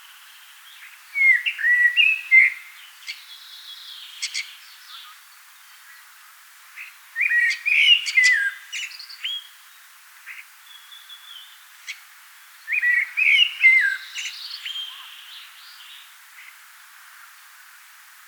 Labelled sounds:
Common Blackbird (Turdus merula)
- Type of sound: song